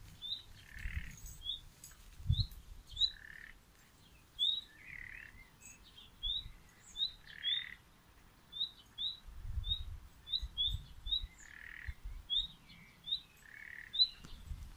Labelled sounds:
Common Nightingale (Luscinia megarhynchos)
- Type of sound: alarm call
- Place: Bergstraße (near Viernheim), Darmstadt, Hessen, Germany
- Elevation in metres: 100
- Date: 2018-05-31 19:40
- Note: Normalized recording, otherwise unmodified. Sounds precisely like in real life. Habitat is a old abandoned overgrown garden outside city bounds with cherry and mirabelle trees surrounded by open fields. I could not see the bird clearly since it keeps pretty hidden but i believe it to be of the size of a sparrow / finch. The "croak" you can hear is part of the call, i first thought i had some frogs sitting in the trees but it is definitely part of the call. It usually goes "tweet - croak", but sometimes the bird just uses the tweets without the odd croaking sound. I also believe this to be an alarm call since the bird was following me around, while still keeping hidden in the bushes and trees